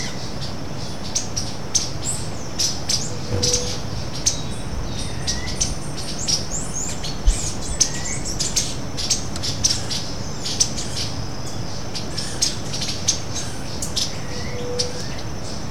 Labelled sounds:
Dusky-faced Tanager (Mitrospingus cassinii)
- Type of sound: call